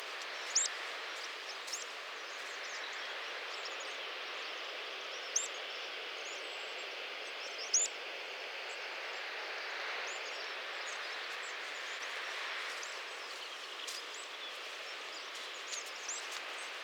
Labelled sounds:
European Rock Pipit (Anthus petrosus)
- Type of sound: flight call
- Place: Île-de-Sein, Finistère, Bretagne, France
- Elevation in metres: 0
- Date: 2019-10-08 09:00